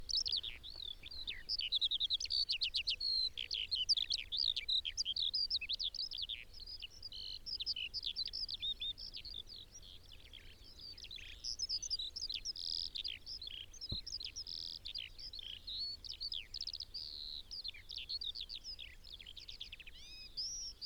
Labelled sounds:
Eurasian Skylark (Alauda arvensis)
- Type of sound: song
- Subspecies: arvensis
- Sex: male
- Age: adult
- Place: Ryedale District (near West Lutton), North Yorkshire, England, United Kingdom
- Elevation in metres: 110
- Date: 2021-06-24 05:48